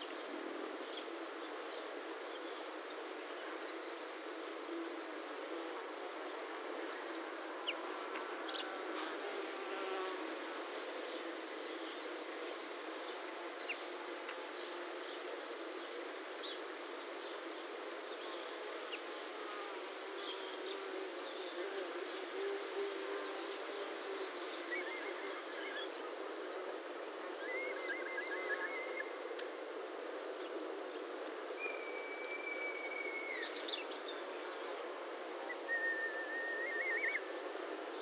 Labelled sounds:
Red Kite (Milvus milvus)
- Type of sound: call